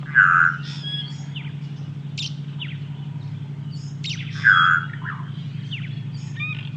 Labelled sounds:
Slate-colored Boubou (Laniarius funebris)
- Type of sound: song
- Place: Ndutu, Tanzania
- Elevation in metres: 1400
- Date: 2011-11-26 06:00
- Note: ID has been discussed!